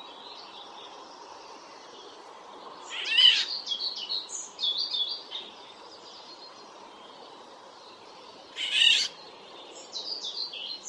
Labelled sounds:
Eurasian Golden Oriole (Oriolus oriolus)